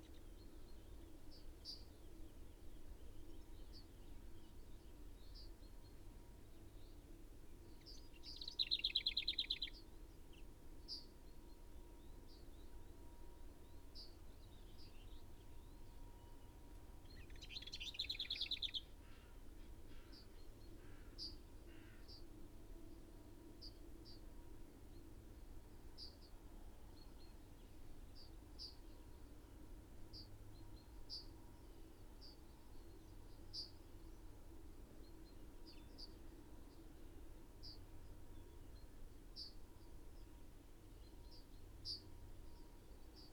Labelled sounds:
Lesser Whitethroat (Curruca curruca)
- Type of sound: song